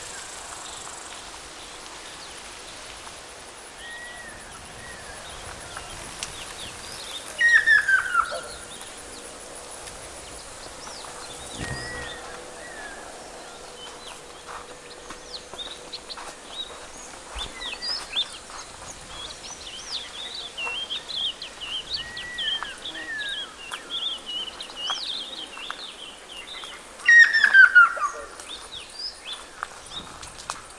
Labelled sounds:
Giant Coua (Coua gigas)
- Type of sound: song